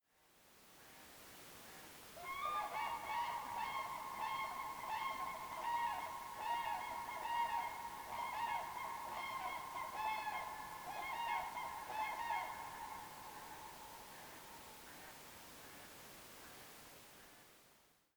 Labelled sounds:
Common Crane (Grus grus)
- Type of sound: call, duet
- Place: Gmina Dubeninki (near Czarnowo Średnie), gołdapski, Warmińsko-Mazurskie, Poland
- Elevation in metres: 190
- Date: 2020-03-27 18:30